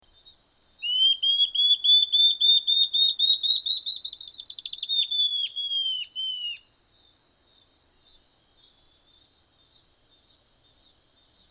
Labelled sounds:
Ocellated Antbird (Phaenostictus mcleannani)
- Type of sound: song
- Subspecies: saturatus
- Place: Las Heliconias Lodge, Volcan Tenorio, Alajuela, Costa Rica
- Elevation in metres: 800
- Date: 2011-02-21 16:20